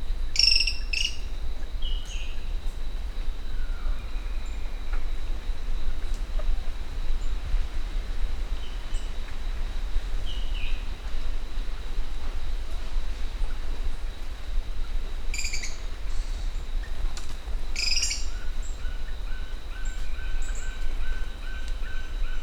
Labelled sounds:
Drab-breasted Bamboo Tyrant (Hemitriccus diops)
- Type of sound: song